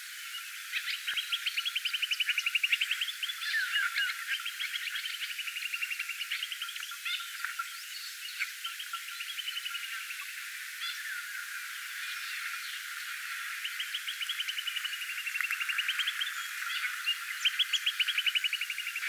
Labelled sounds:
Banded Parisoma (Curruca boehmi)
- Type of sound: call, song
- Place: Sajiloni (near Kajiado), Central, Kajiado County, Kenya
- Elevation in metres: 1700
- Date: 2022-04-18 10:00
- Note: song and a few calls